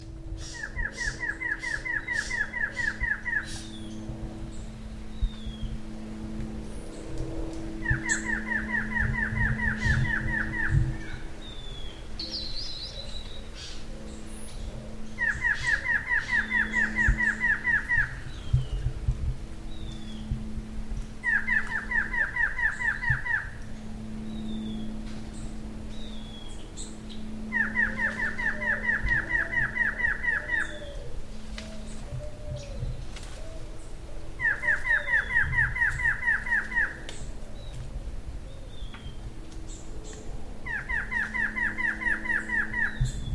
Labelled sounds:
Variable Antshrike (Thamnophilus caerulescens)
- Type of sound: song
- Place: Siderópolis, Santa Catarina state, Brazil
- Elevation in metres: 180
- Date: 2014-08-08 09:30